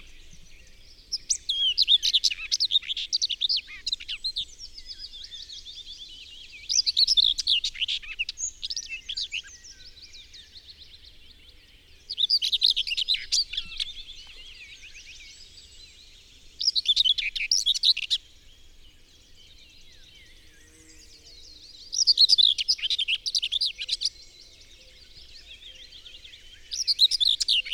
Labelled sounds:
Common Whitethroat (Curruca communis)
- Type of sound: song